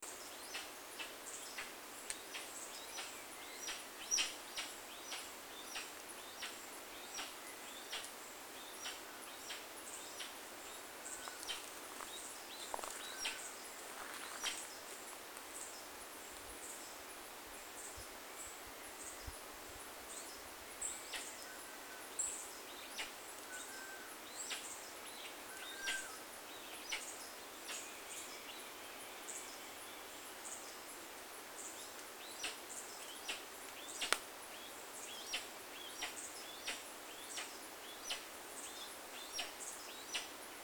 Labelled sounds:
Sickle-winged Guan (Chamaepetes goudotii)
- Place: La Cristalina (Neira, Caldas), Colombia
- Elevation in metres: 2500
- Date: 2024-02-26 16:40